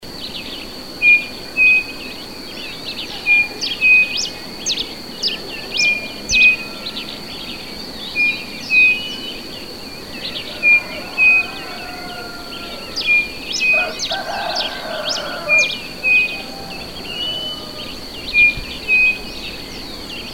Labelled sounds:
Striped Cuckoo (Tapera naevia)
- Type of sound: call
- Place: Salta: Vaqueros 1355 m, Argentina
- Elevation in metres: 1355
- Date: 2019-11-26 05:50